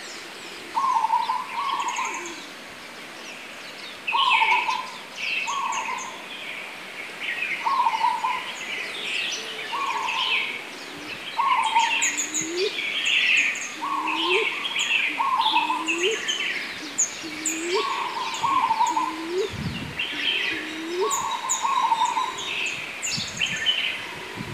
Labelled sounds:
Malagasy Turtle Dove (Nesoenas picturatus)
- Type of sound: song